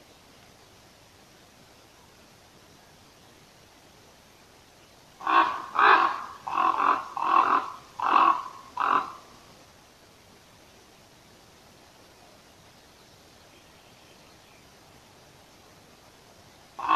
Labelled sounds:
Northern Raven (Corvus corax)
- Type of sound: call